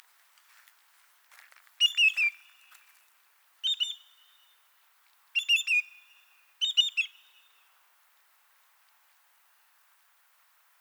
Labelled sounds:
Greater Yellowlegs (Tringa melanoleuca)
- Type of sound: call
- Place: Smith Bybee Wetlands, North Portland, Multnomah County, Oregon, United States
- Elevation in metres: 0
- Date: 2021-09-06 11:18